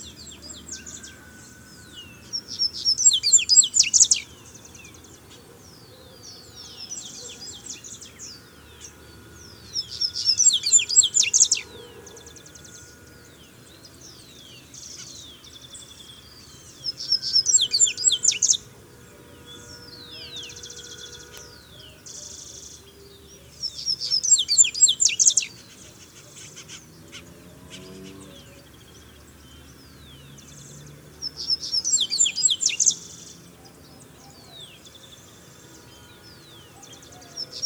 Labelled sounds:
Yellow-bellied Seedeater (Sporophila nigricollis)
- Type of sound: song